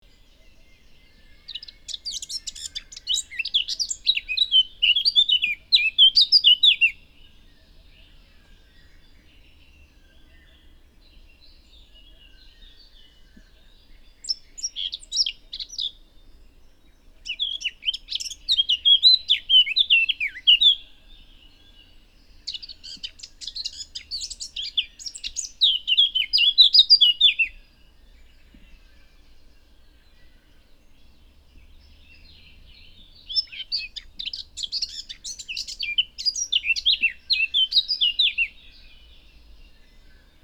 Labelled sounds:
Eurasian Blackcap (Sylvia atricapilla)
- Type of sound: song
- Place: Saint-Bauzille-de-Putois, Hérault, Languedoc-Roussillon Midi-Pyrénées, France
- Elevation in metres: 140
- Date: 2016-05-08 08:00
- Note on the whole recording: Recorded with Tascam DR05 and amplified parabole Wildtronics, mono model Normaliszed with Audacity Habitat : bushes and trees